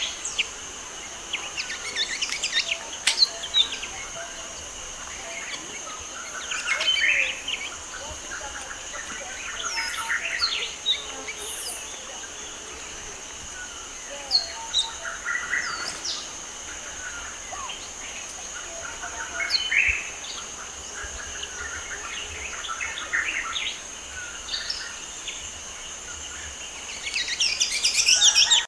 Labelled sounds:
Superb Sunbird (Cinnyris superbus)
- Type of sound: song